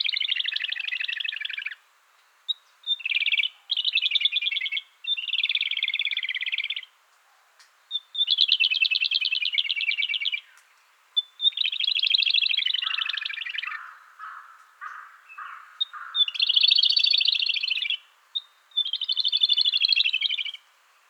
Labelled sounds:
Rufous-tailed Robin (Larvivora sibilans)
- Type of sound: subsong